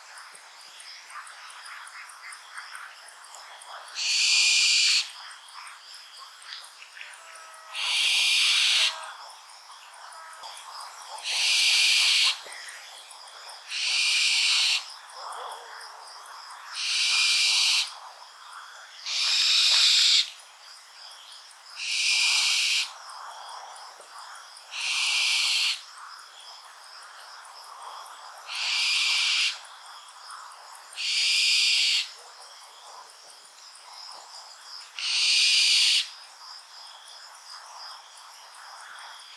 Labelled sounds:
Western Barn Owl (Tyto alba)
- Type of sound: call